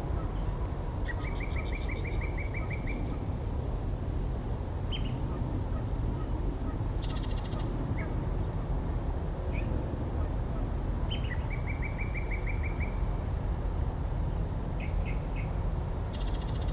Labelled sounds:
Yellow-breasted Chat (Icteria virens)
- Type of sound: song